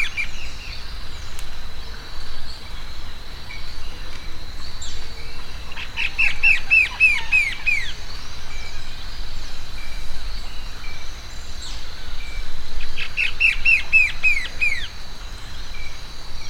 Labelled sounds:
Silvery-flanked Antwren (Myrmotherula luctuosa)
- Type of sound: song